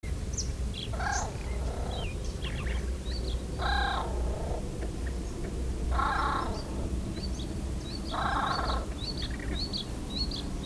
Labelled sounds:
Great Crested Grebe (Podiceps cristatus)
- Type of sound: song
- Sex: male
- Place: Khromtau District, Aktobe, Kazakhstan
- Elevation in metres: 260
- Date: 2014-04-27 20:00